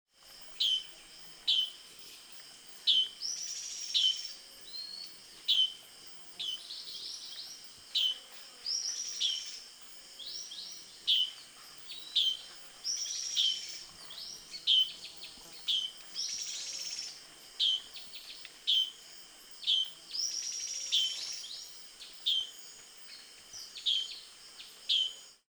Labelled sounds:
Rose-breasted Chat (Granatellus pelzelni)
- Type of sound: call
- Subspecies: pelzelni
- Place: Cristalino Jungle Lodge, MT, Brazil
- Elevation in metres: 200
- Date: 2011-08-11 7:30